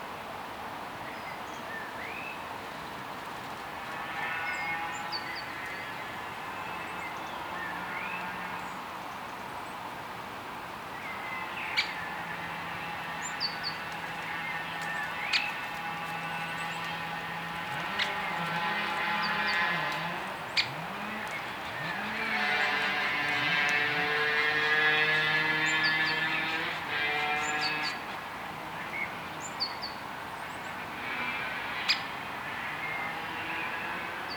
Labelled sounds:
Great Spotted Woodpecker (Dendrocopos major)
- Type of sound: call
- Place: Gemeinde Schlins (near Schlins), Feldkirch, Vorarlberg, Austria
- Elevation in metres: 550
- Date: 2021-02-22 18:00
- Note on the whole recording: unattended recording, from 17:00 - 18:00, often very noisy (chain saw, moped), garden, tree with "very interesting" hollow for a nest site (last year nest site of a Marsh Tit), this year Marsh Tit, Blue Tit and Great Tit come to see